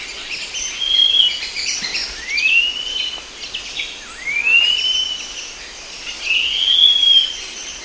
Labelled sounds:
Black-bibbed Monarch (Symposiachrus mundus)
- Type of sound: song
- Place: Damar Island, Southwest Maluku, Indonesia
- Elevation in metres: 320
- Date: 2014-10-16 09:00